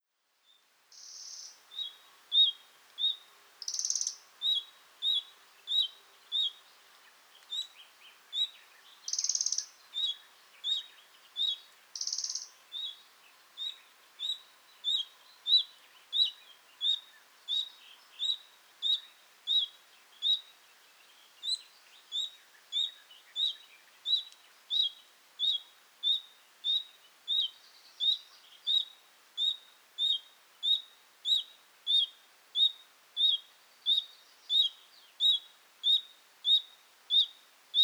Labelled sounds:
Red-breasted Flycatcher (Ficedula parva)
- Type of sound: call
- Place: Vaibla, Viljandi Parish, Viljandi maakond, Estonia
- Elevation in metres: 50
- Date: 2022-08-10 09:00